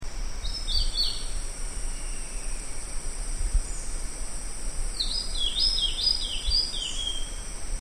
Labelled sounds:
Yellow-bellied Longbill (Toxorhamphus novaeguineae)
- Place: Waigeo, Raja Ampat Islands, West Papua, Indonesia
- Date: 2009-07-07